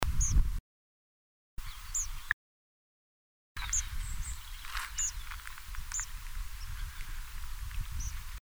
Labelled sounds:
Tree Pipit (Anthus trivialis)
- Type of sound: call, flight call
- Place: Ervedal, Avis, Portalegre, Portugal
- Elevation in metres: 200
- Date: 2019-10-03 10:30